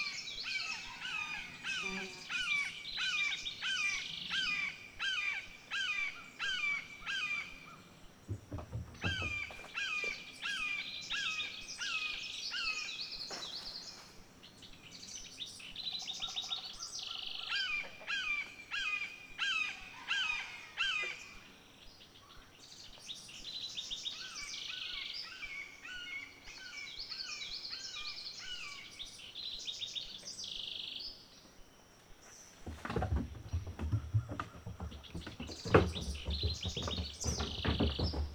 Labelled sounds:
Red-shouldered Hawk (Buteo lineatus)
- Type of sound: begging call